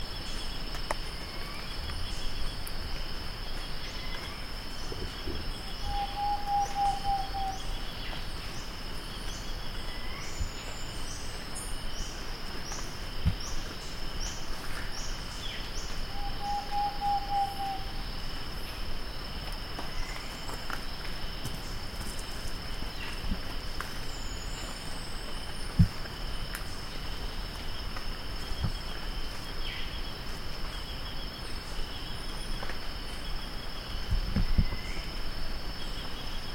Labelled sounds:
Ruddy Foliage-gleaner (Clibanornis rubiginosus)
- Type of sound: call
- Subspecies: brunnescens
- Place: RN Maycu, Zurmi, Nangaritza, Zamora Chinchipe, Ecuador
- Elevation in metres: 1100
- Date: 2020-02-01 07:18